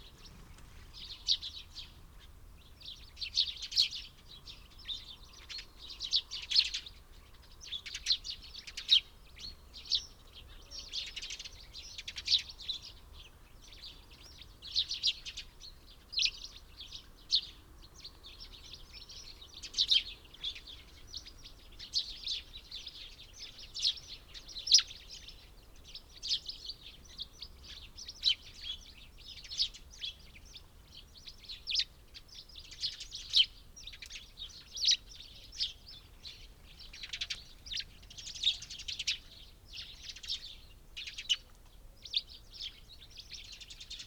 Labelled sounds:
Eurasian Tree Sparrow (Passer montanus)
- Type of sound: call